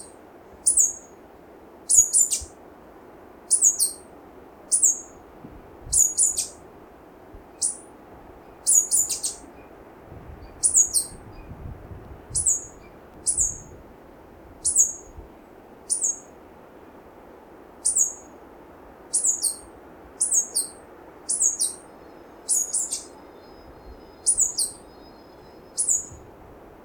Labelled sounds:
Bicolored Conebill (Conirostrum bicolor)